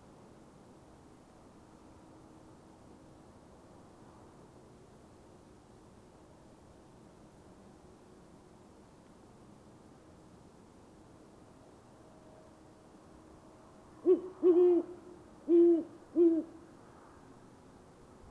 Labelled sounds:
Great Horned Owl (Bubo virginianus)
- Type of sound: song